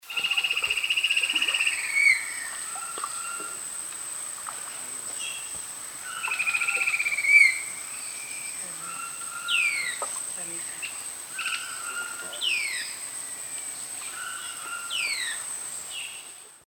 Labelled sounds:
Spot-winged Antshrike (Pygiptila stellaris)
- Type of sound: call, song
- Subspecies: occipitalis
- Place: Rio Aturiá, Amazonas, Brazil
- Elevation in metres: 20
- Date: 2002-10-04 06:00
- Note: Igapó forest edge